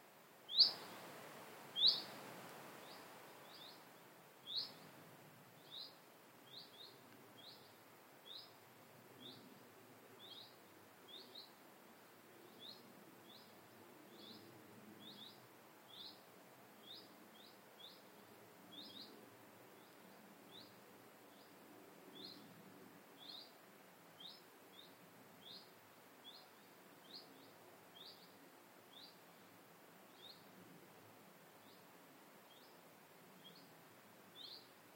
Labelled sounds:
Common Chiffchaff (Phylloscopus collybita)
- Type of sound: call